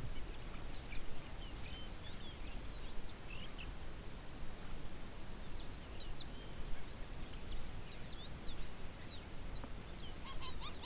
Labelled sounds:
Ibera Seedeater (Sporophila digiacomoi)
- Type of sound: song
- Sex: male
- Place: Estancia San Alonso (CLT), Corrientes, Argentina
- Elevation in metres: 60
- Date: 2011-02-20 07:00